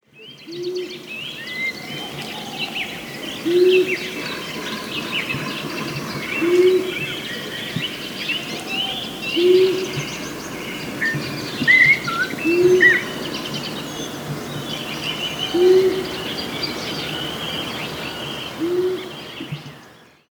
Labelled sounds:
Long-eared Owl (Asio otus)
- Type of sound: song
- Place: Chassey, Côte-d'Or, Bourgogne-Franche-Comté, France
- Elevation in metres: 340
- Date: 2020-03-18 19:00